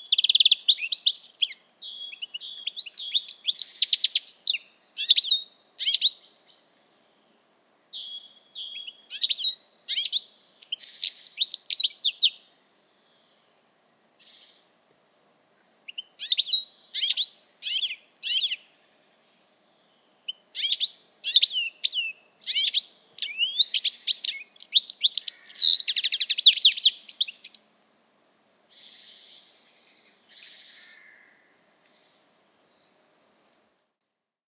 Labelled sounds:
European Goldfinch (Carduelis carduelis)
- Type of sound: song